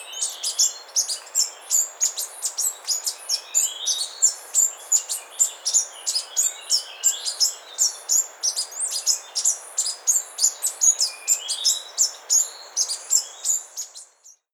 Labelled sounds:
Plushcap (Catamblyrhynchus diadema)
- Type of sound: song